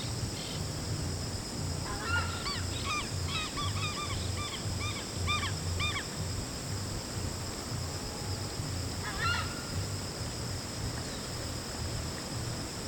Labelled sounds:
Southern Screamer (Chauna torquata)
- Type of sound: song